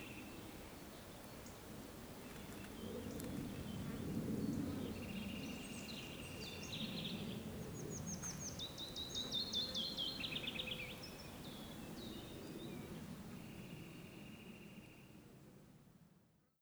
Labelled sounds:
Willow Warbler (Phylloscopus trochilus)
- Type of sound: song